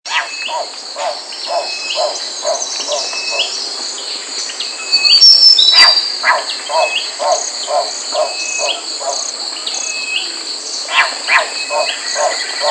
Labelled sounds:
Red-bearded Bee-eater (Nyctyornis amictus)
- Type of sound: song
- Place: Bakalalan, Bahagian Limbang, Sarawak, Malaysia
- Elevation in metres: 950
- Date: 2015-07-01 07:00